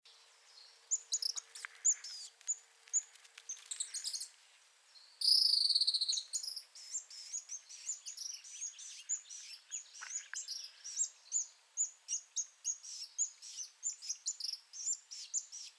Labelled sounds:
Tropical Kingbird (Tyrannus melancholicus)
- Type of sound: begging call, call
- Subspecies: satrapa
- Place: San Bernardino National Wildlife Refuge, Cochise County, Arizona, United States
- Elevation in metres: 1100
- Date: 2011-08-30 06:56
- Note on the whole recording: family group; several standard calls from adults; many high-pitched begging calls, hard to hear, more of a "C" grade; 2nd recording of this group on this date